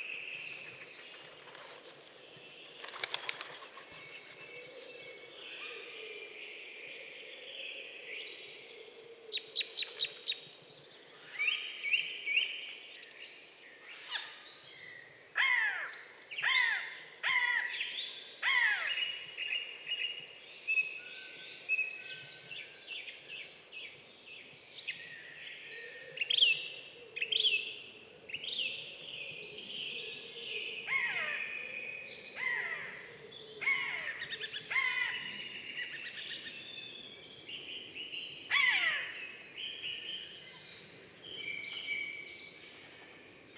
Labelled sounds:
Eurasian Jay (Garrulus glandarius)